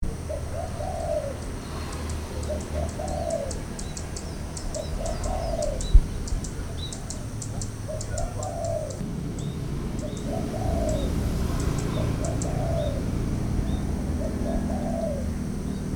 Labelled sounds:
Spotted Dove (Spilopelia chinensis)
- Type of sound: song
- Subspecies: tigrina
- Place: Ubud Br Sakti Bintang Pari, Bali, Indonesia
- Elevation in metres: 260
- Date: 2013-09-21 08:30
- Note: a bird singing in a garden near a ricefield